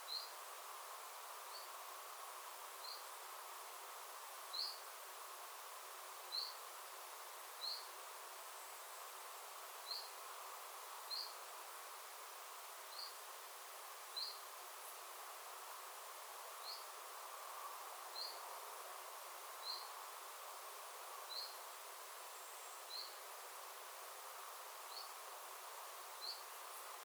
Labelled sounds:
Common Chiffchaff (Phylloscopus collybita)
- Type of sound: call